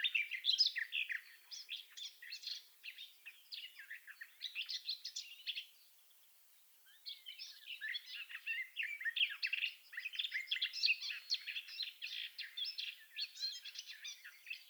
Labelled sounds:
Garden Warbler (Sylvia borin)
- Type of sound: song